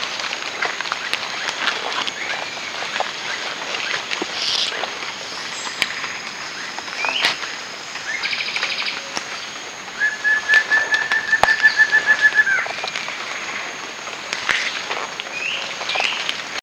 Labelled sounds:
Plain-winged Antshrike (Thamnophilus schistaceus)